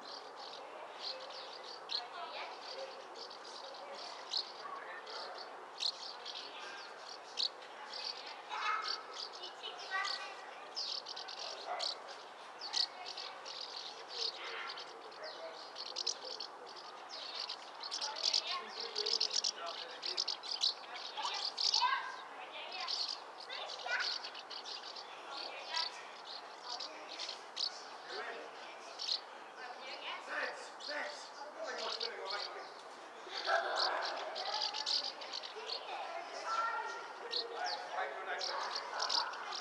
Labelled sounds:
Common House Martin (Delichon urbicum)
- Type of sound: flight call